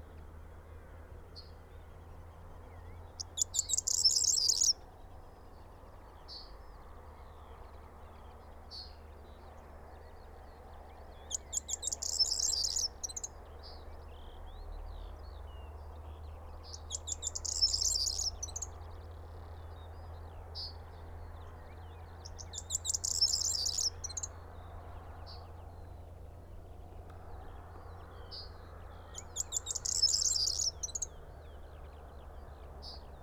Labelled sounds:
Corn Bunting (Emberiza calandra)